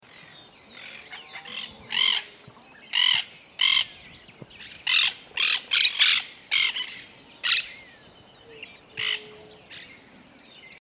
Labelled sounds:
Monk Parakeet (Myiopsitta monachus)
- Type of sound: call
- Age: adult
- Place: Barra do Quaraí, Rio Grande do Sul, Brazil
- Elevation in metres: 50
- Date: 2019-11-25 07:00